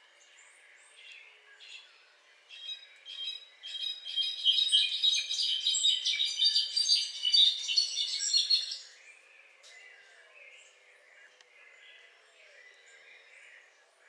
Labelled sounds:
Brown-backed Solitaire (Myadestes occidentalis)
- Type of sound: song